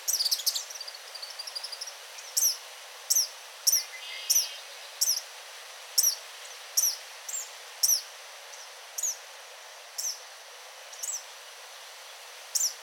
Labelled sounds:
Eastern Kingbird (Tyrannus tyrannus)
- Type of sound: alarm call
- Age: adult
- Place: Ernest Oros Nature Preserve, Avenel, New Jersey, United States
- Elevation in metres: 0
- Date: 2020-07-10 08:00
- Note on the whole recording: Defending Nest, swamp and grasslands